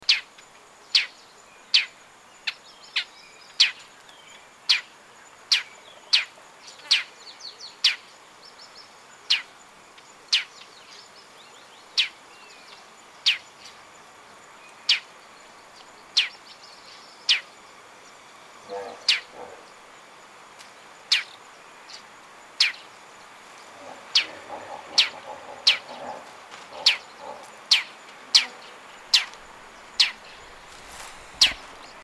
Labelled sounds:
Southern Brown-throated Weaver (Ploceus xanthopterus)
- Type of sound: call
- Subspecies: xanthopterus
- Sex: male
- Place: Mvuu, Liwonde, Malawi
- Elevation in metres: 480
- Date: 2015-12-06 18:11